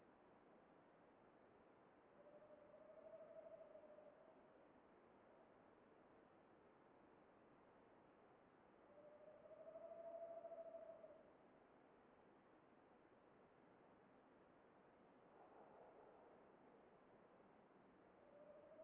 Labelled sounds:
Tawny Owl (Strix aluco)
- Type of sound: call, snipe call
- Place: Gmina Czarny Bór (near Stare Bogaczowice), Powiat wałbrzyski, Dolnośląskie, Poland
- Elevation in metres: 500
- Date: 2021-02-25 19:30